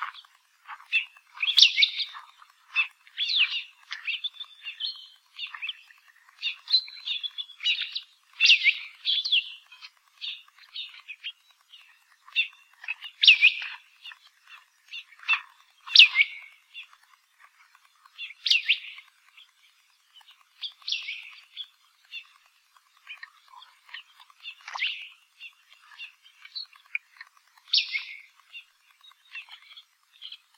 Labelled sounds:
Somali Starling (Onychognathus blythii)
- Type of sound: call